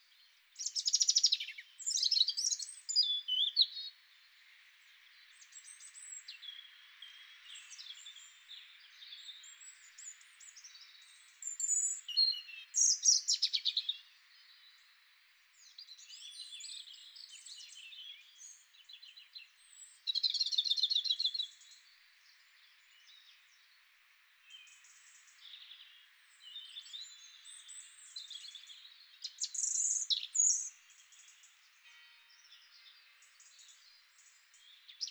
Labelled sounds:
European Robin (Erithacus rubecula)